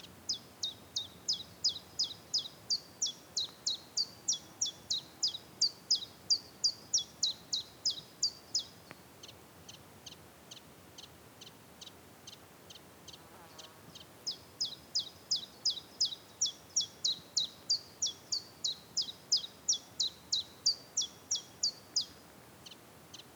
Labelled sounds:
Common Chiffchaff (Phylloscopus collybita)
- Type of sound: song